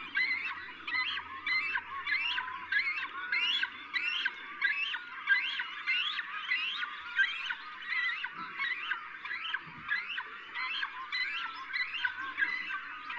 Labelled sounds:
Great Cormorant (Phalacrocorax carbo)